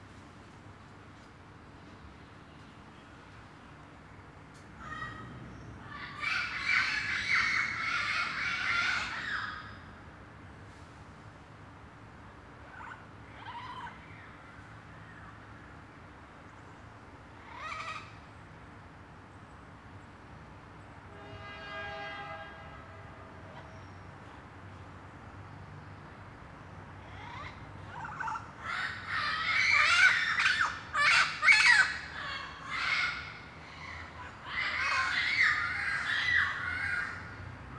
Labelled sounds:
Yellow-headed Amazon (Amazona oratrix)
- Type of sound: call